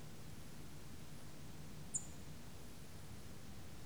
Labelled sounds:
Song Thrush (Turdus philomelos)
- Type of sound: call, flight call, nocturnal flight call
- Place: Arrondissement de la Rochelle (near Saint-Xandre), Charente-Maritime, Nouvelle-Aquitaine, France
- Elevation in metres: 20
- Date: 2023-10-01 23:00